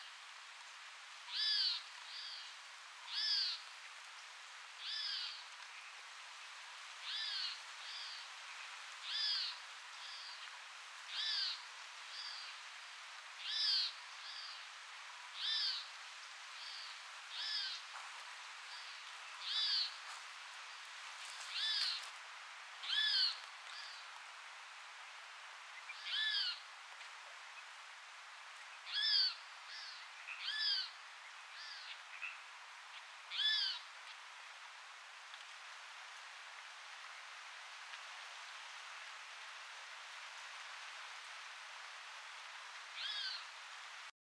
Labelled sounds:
Spotted Towhee (Pipilo maculatus)
- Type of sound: call